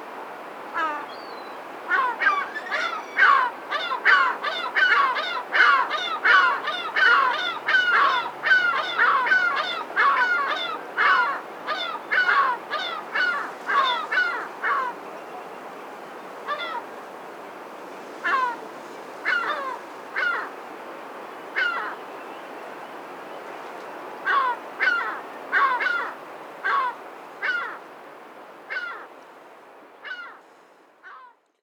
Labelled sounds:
Kelp Gull (Larus dominicanus)
- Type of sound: call